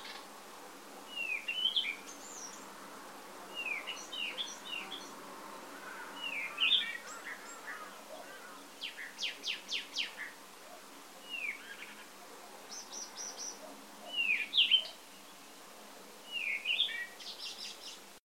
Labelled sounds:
Cape Robin-Chat (Cossypha caffra)
- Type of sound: song